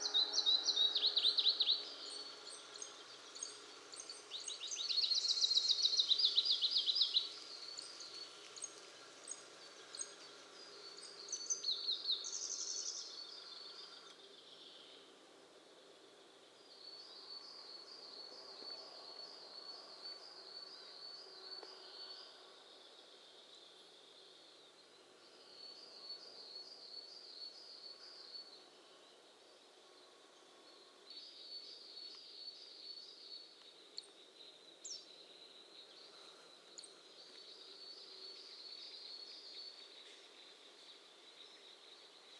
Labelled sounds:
Pallas's Leaf Warbler (Phylloscopus proregulus)
- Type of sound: song